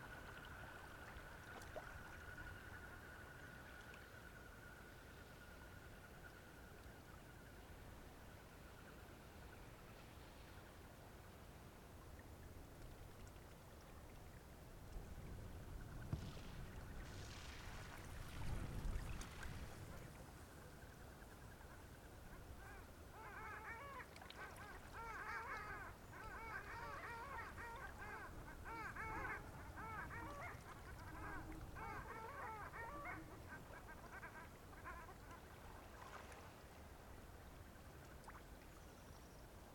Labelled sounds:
Long-tailed Duck (Clangula hyemalis)